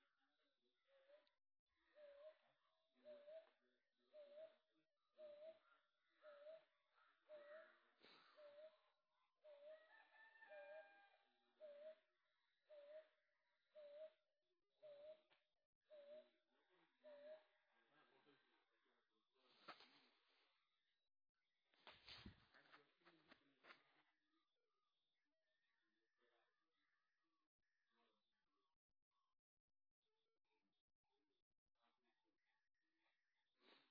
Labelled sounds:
Brown Hawk-Owl (Ninox scutulata)
- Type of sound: call